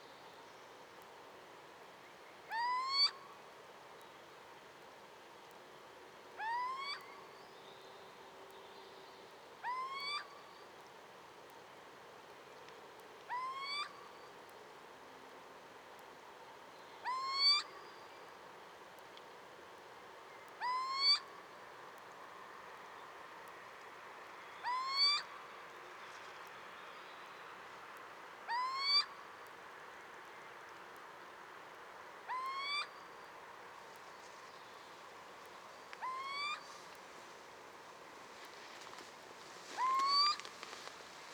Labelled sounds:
Little Owl (Athene noctua)
- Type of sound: song